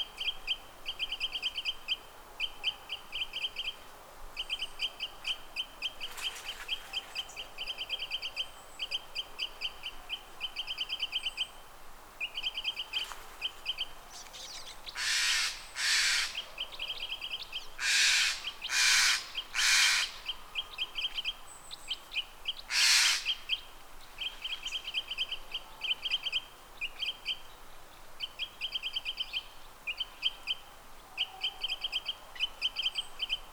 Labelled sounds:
Steller's Jay (Cyanocitta stelleri)
- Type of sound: call